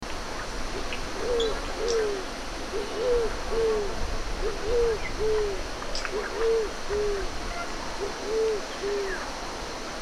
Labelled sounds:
Claret-breasted Fruit Dove (Ptilinopus viridis)
- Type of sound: song
- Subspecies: lewisii
- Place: Mt Austen, Guadalcanal, Solomon Islands
- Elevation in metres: 300
- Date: 2015-09-20 9:24